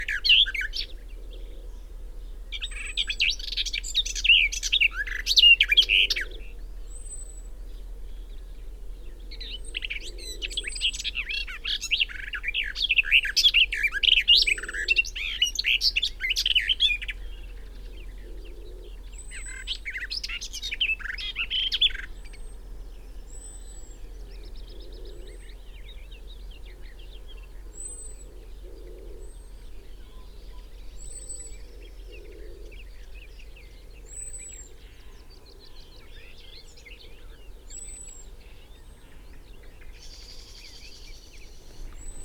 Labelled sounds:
Garden Warbler (Sylvia borin)
- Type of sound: song
- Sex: male
- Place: Ryedale District (near Helperthorpe), North Yorkshire, England, United Kingdom
- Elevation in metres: 80
- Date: 2011-05-21 06:07